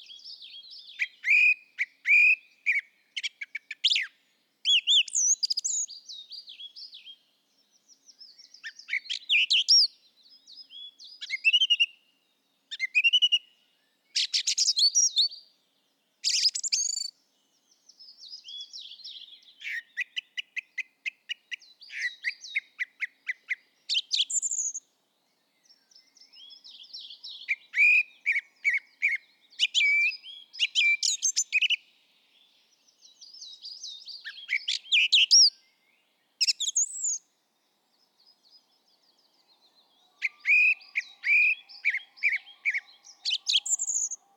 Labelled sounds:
Song Thrush (Turdus philomelos)
- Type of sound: song